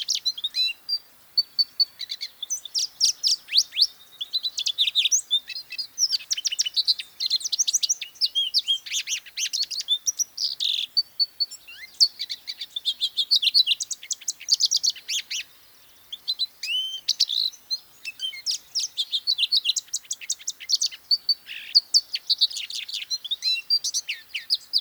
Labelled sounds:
Lawrence's Goldfinch (Spinus lawrencei)
- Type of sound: song